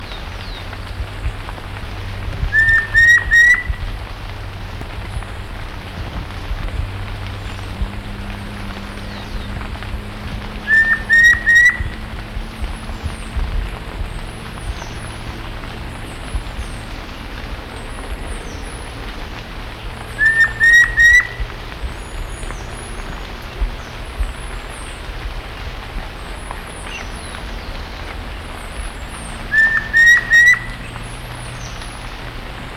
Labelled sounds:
Rufous-faced Antpitta (Grallaria erythrotis)
- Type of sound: song
- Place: Siberia near Comarapa, Santa Cruz, Bolivia
- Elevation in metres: 2400
- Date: 1994-12-24 07:00
- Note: ID certainty 100%. (Archiv. tape 26 side A track 32 seq. A)